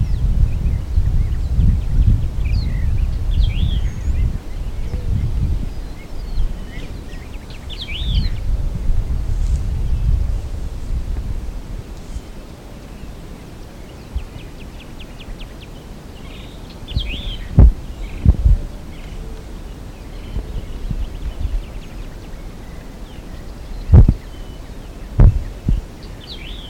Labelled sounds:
White-eyed Vireo (Vireo griseus)
- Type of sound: song